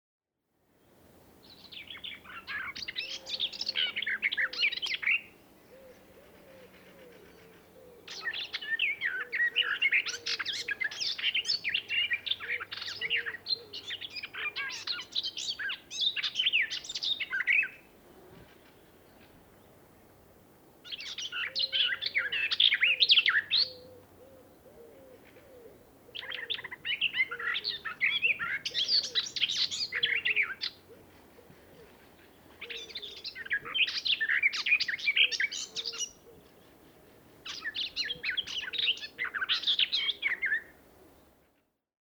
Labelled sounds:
Garden Warbler (Sylvia borin)
- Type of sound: song
- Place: Helgøya, Ringsaker, Hedmark, Norway
- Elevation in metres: 280
- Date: 2017-05-25 12:42